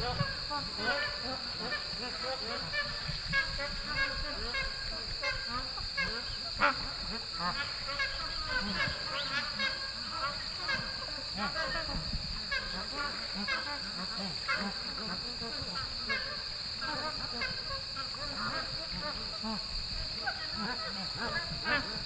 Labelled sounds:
Magpie Goose (Anseranas semipalmata)
- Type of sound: call